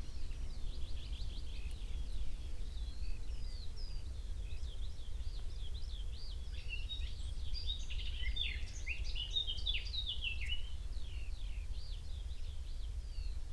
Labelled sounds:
Eurasian Blackcap (Sylvia atricapilla)
- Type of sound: song